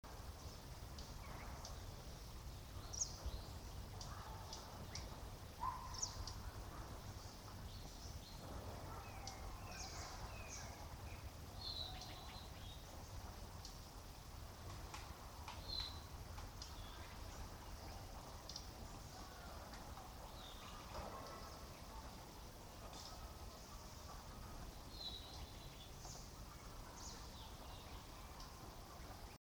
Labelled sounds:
Taiga Flycatcher (Ficedula albicilla)
- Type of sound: call
- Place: Thakurdwara, Bardiya, Nepal
- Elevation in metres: 180
- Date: 2017-01-11 13:08